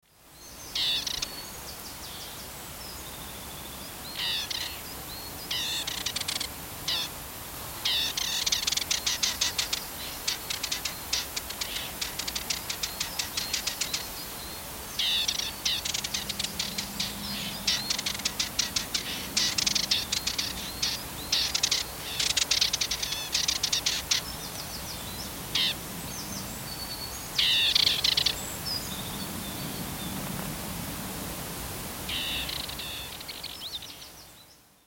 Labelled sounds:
Dartford Warbler (Curruca undata)
- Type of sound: call
- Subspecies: dartfordiensis
- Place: Horsell, Surrey, England, United Kingdom
- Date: 2005-04-11 10:00